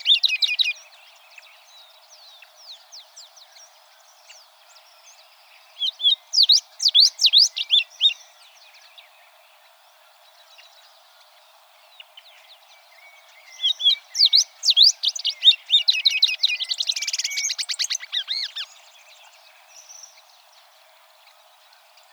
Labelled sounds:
Tropeiro Seedeater (Sporophila beltoni)
- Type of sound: song